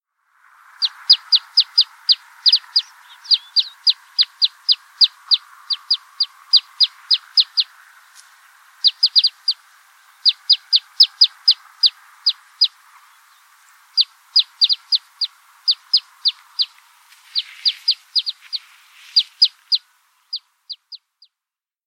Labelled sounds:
Malachite Sunbird (Nectarinia famosa)
- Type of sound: call
- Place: Port Alfred, Eastern Cape, South Africa
- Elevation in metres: 0
- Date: 2016-11-08 16:59
- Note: Male and female flitting about and perching on top of small bushes on an overcast afternoon. Presumably displaying